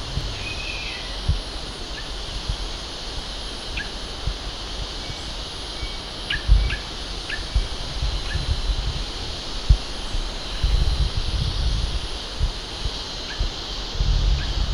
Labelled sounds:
Stripe-breasted Wren (Cantorchilus thoracicus)
- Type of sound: song